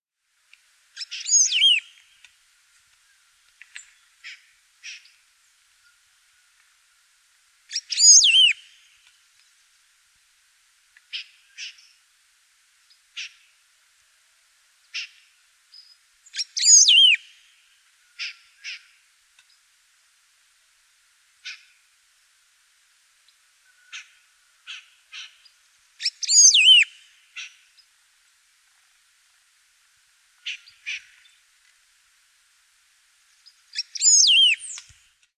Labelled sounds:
Black-cowled Saltator (Saltator nigriceps)
- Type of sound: song
- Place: Abra Porculla, Piura, Peru
- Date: 2007-12-26 07:30
- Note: ID certainty 100%. (Archiv. tape 522 side A track 23 seq. A)